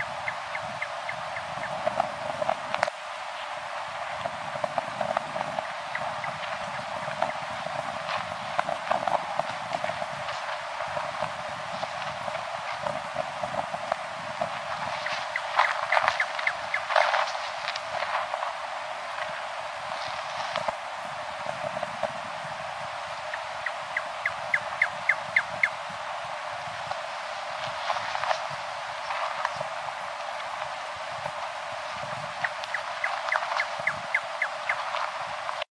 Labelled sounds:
Sandy Gallito (Teledromas fuscus)
- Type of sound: song